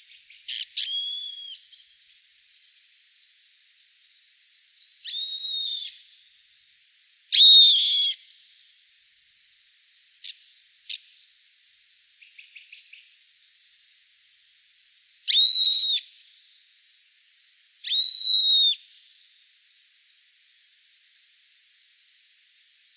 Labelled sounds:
Striated Earthcreeper (Geocerthia serrana)
- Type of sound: call